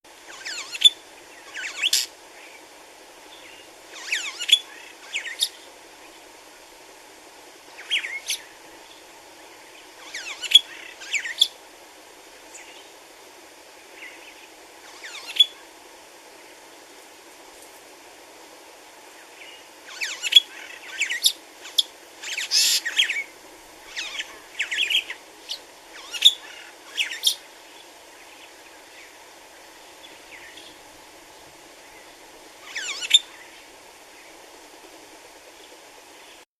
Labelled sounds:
Cape Starling (Lamprotornis nitens)
- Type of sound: song
- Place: Port Alfred, Western District, Eastern Cape, South Africa
- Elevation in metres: 0
- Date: 2014-07-10 14:14